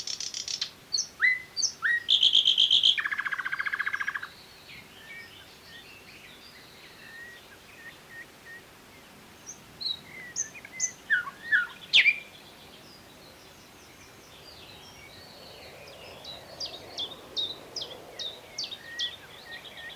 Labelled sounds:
Thrush Nightingale (Luscinia luscinia)
- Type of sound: song